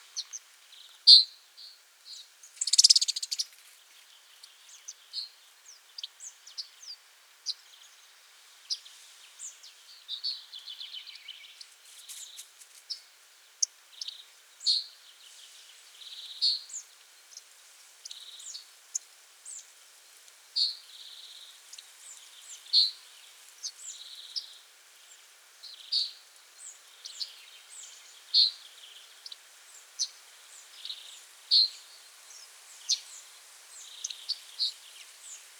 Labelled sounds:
Yellowhammer (Emberiza citrinella)
- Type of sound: alarm call, call, flight call
- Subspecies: citrinella
- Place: Włodawa (near Żłobek), włodawski, lubelskie, Poland
- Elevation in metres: 160
- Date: 2019-03-21 09:00